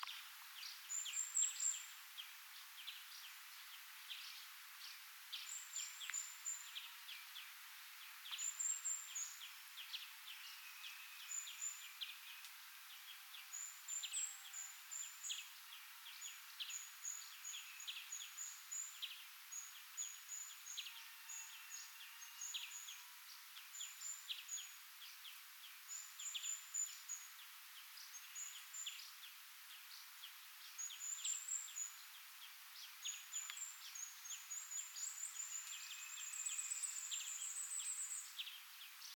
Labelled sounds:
Common Firecrest (Regulus ignicapilla)